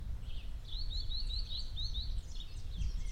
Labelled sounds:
Masked Gnatcatcher (Polioptila dumicola)
- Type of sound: call
- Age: adult
- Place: Colón, Departamento Colón, Entre Ríos, Argentina
- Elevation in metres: 10
- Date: 2021-11-09 07:00